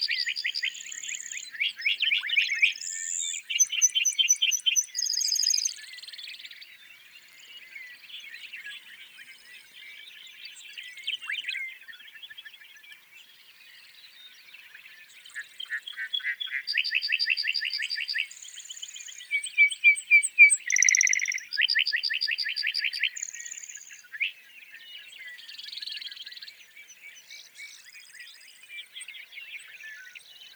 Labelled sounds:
Lark Bunting (Calamospiza melanocorys)